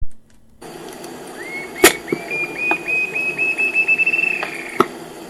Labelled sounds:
Bluish-fronted Jacamar (Galbula cyanescens)
- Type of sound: song
- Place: Morro de Calzada, San Martin, Peru
- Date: 2008-07-25 14:00